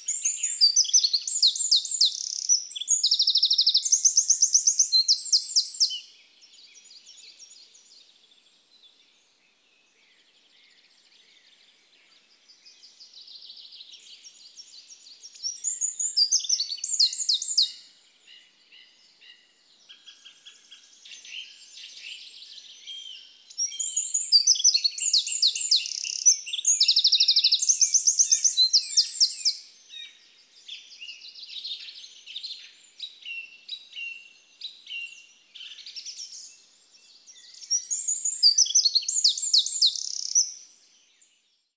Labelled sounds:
Eurasian Wren (Troglodytes troglodytes)
- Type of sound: song